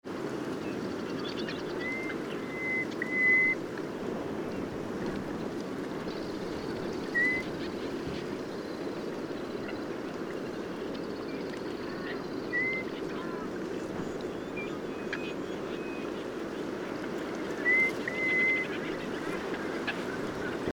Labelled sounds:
Little Grassbird (Poodytes gramineus)
- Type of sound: song
- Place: Deniliquin, NSW, Australia
- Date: 2011-12-19 17:01